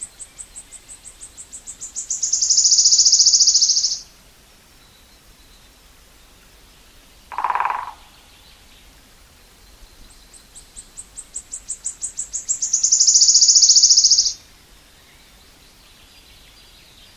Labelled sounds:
Wood Warbler (Phylloscopus sibilatrix)